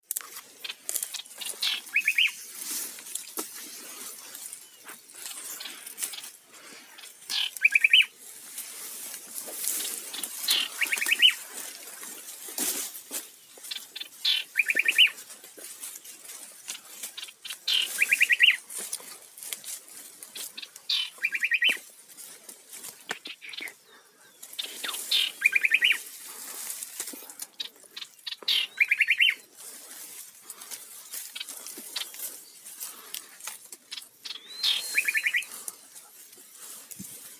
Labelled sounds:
Marsh Babbler (Pellorneum palustre)
- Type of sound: call
- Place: Maguri bill, Tinsukia, Assam, India
- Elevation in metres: 5
- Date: 2017-12-23 12:30